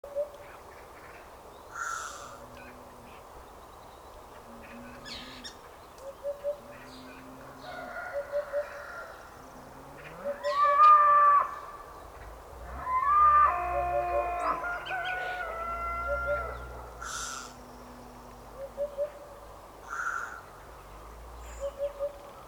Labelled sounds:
Eurasian Hoopoe (Upupa epops)
- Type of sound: alarm call
- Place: Lerik, Ardabil Province, Azerbaijan
- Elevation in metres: 2200
- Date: 2019-04-09 06:00